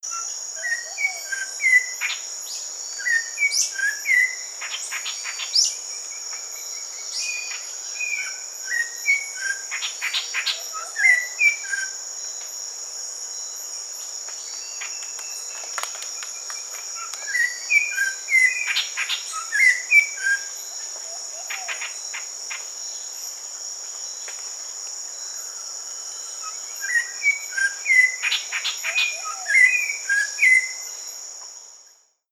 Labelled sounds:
Sooty Ant Tanager (Habia gutturalis)
- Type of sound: song
- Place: Rio Claro, Doradal, Antioquia, Colombia
- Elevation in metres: 400
- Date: 2018-07-15 06:30